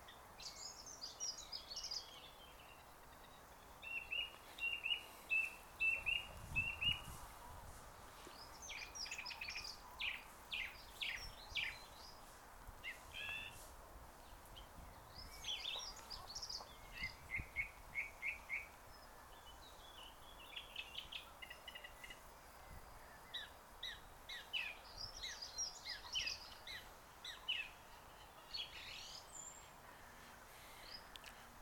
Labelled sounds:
Song Thrush (Turdus philomelos)